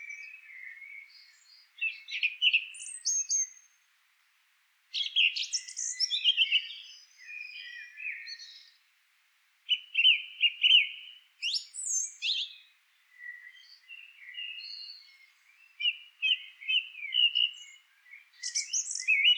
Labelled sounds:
Song Thrush (Turdus philomelos)
- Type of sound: song